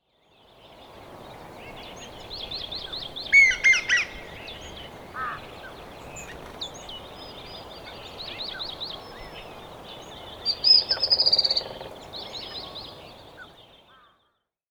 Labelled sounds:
Scaly-bellied Woodpecker (Picus squamatus)
- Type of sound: drumming, song
- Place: Sindhupalchok (near Helambu), Bagmati, Central Region, Nepal
- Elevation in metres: 3500
- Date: 2013-03-26 16:00